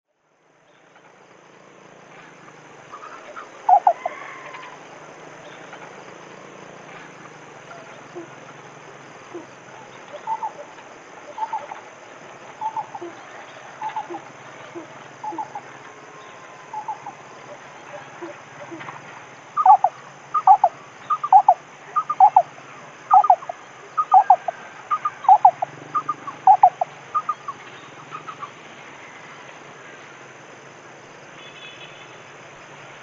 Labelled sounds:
Lesser Coucal (Centropus bengalensis)
- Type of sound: song
- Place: Lore Lindu National Park, Sulawesi, Indonesia
- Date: 2006-10-10